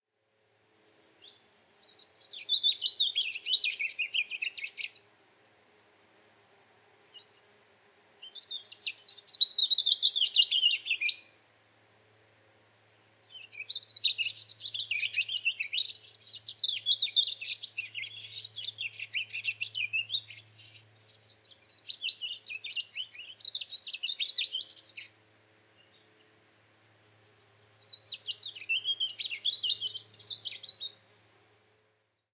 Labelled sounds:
Willow Warbler (Phylloscopus trochilus)
- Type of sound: subsong
- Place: Kåddis, Umeå, Västerbottens län, Sweden
- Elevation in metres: 60
- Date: 2022-08-14 06:00